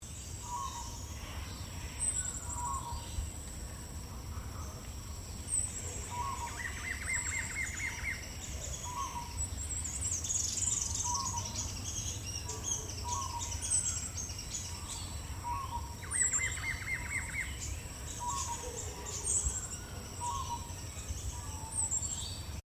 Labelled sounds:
Lovely Fairywren (Malurus amabilis)
- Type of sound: song
- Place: Bentley Park, Cairns Regional, Queensland, Australia
- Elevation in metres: 50
- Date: 2016-11-17 13:30